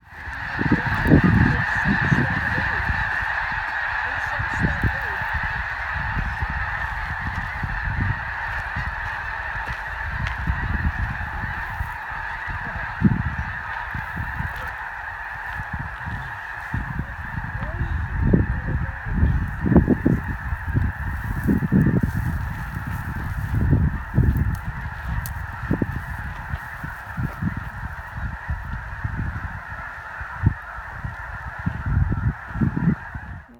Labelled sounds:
Snow Goose (Anser caerulescens)
- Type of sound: call
- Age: adult, juvenile
- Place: Jumbo Reservoir, Logan Cty, Colorado, United States
- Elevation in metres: 1100
- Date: 2019-11-02 14:45
- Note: 10,000 Snow Geese of all ages with 500 Ross's Geese calling on a reservoir and then some flying away